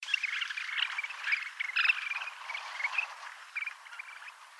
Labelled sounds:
White-bellied Seedsnipe (Attagis malouinus)
- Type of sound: call
- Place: Laguna Blanca, Región de Magallanes y de la Antártica Chilena, Región de Magallanes y de la Antártica Chilena, Chile
- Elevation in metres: 300
- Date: 2015-04-14 08:00